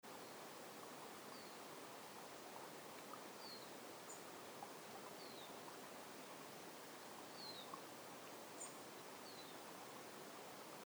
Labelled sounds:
Eurasian Siskin (Spinus spinus)
- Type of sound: call
- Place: Bobingen / Schwettinger -in Bayern, Germany
- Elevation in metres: 516
- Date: 2018-11-10